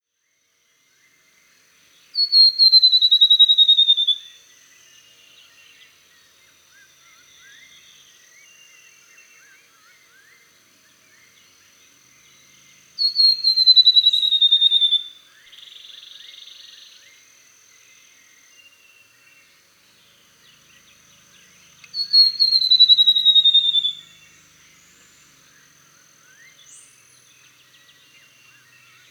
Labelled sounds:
Grey-throated Babbler (Stachyris nigriceps)
- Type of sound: song
- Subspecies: davisoni
- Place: Telecom loop. Fraser's Hill (Bukit Fraser), Pahang, Malaysia
- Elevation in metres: 1300
- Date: 2017-01-20 07:41